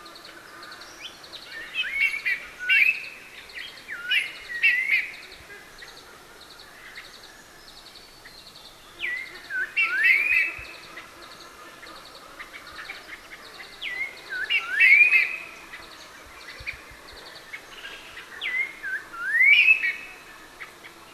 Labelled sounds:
Tanzanian Illadopsis (Illadopsis distans)